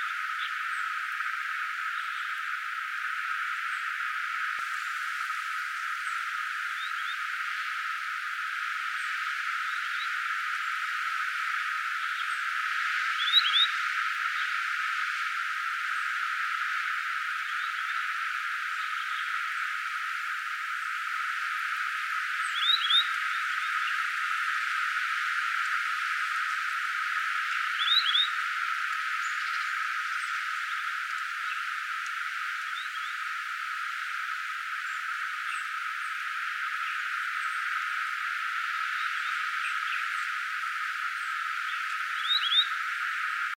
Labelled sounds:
Long-tailed Minivet (Pericrocotus ethologus)
- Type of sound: song